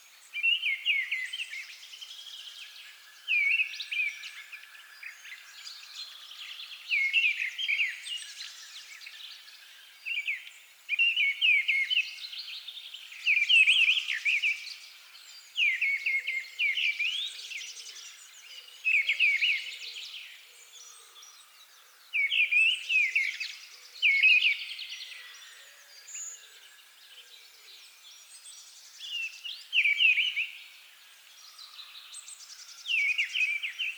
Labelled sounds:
Mistle Thrush (Turdus viscivorus)
- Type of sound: song